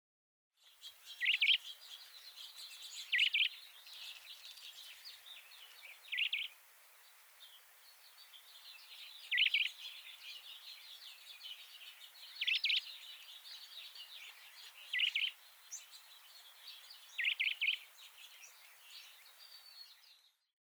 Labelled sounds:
Crissal Thrasher (Toxostoma crissale)
- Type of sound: call
- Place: bird feeders on Foothills Road, Portal, Arizona, United States
- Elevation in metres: 1400
- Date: 2013-03-14 15:36